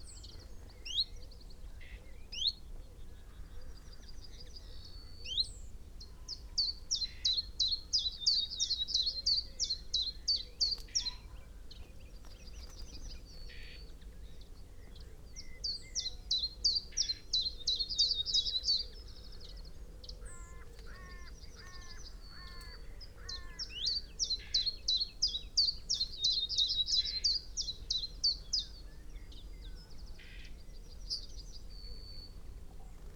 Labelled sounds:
Common Chiffchaff (Phylloscopus collybita)